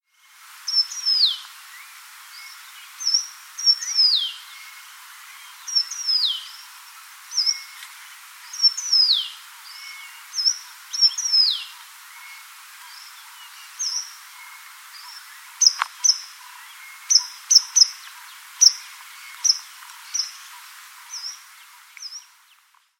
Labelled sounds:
Mountain Wagtail (Motacilla clara)
- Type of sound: flight call, song
- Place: Near Martindale, Eastern Cape, South Africa
- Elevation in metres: 240
- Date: 2016-08-27 09:02
- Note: Single bird calling from a wooded stream